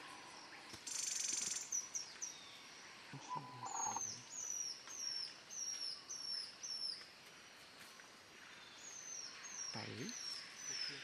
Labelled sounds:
White-eyed Stipplethroat (Epinecrophylla leucophthalma)
- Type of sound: call, song
- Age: adult
- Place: Trilha de águas claras - Serra dos Carajás, Pará, Brazil
- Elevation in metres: 400
- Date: 2023-09-09 7:19
- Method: in the hand